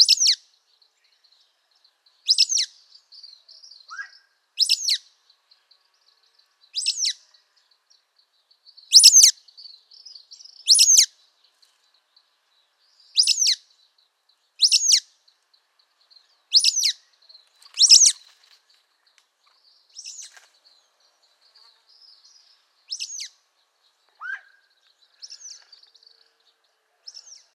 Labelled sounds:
Sulphur-bellied Flycatcher (Myiodynastes luteiventris)
- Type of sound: call